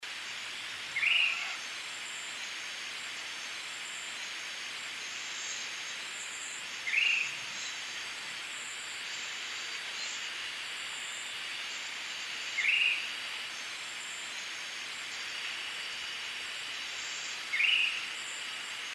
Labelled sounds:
Short-crested Flycatcher (Myiarchus ferox)
- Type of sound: dawn song
- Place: Igarapé do Limão, Ilha do Curuá, Arquipélago do Bailique, Macapá, Amapá, Brazil
- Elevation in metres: 30
- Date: 1996-11-14 5:30
- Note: DCB 121-11